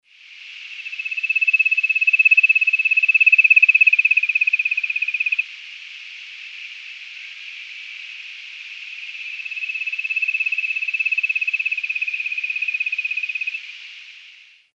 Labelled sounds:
Spotted Nothura (Nothura maculosa)
- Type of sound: song
- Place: Caracoles, Maldonado, Uruguay
- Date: 2003-08-19